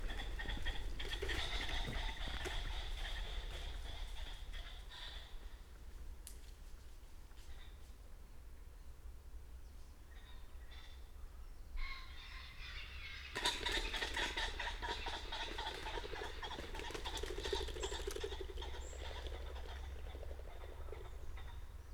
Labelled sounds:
Common Pheasant (Phasianus colchicus)
- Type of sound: call
- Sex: male
- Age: adult
- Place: Ryedale District, (near West Lutton), North Yorkshire, England, United Kingdom
- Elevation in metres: 100
- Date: 2020-11-25 08:29